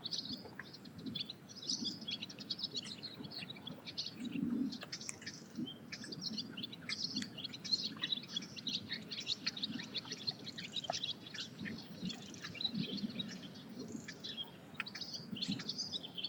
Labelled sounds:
Barn Swallow (Hirundo rustica)